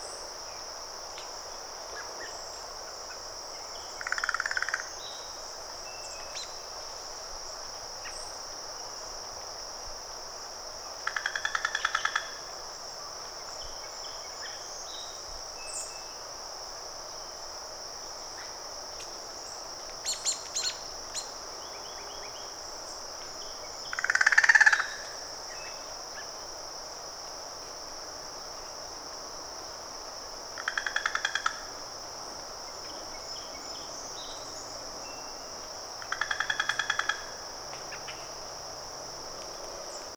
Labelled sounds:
American Crow (Corvus brachyrhynchos)
- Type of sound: rattle